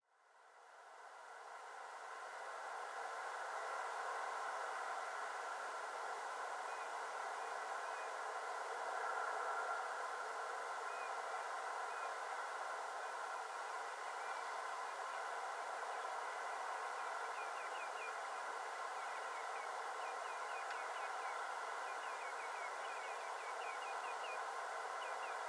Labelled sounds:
Common Greenshank (Tringa nebularia)
- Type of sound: nocturnal flight call
- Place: Landsort, Nynäshamn Municipality, Stockholms län, Sweden
- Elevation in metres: 10
- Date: 2020-05-08 23:00
- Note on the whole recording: Small group migrating along Baltic Sea coast at night